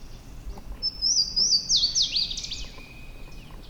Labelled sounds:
Louisiana Waterthrush (Parkesia motacilla)
- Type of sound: song
- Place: Nada Tunnel, Red River Gorge, Kentucky, United States
- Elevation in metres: 380
- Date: 2018-05-04 8:46
- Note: Hiding in rhododendron